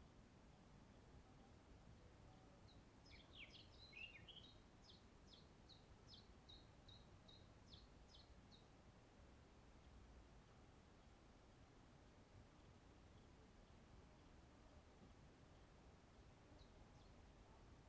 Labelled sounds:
Common Chiffchaff (Phylloscopus collybita)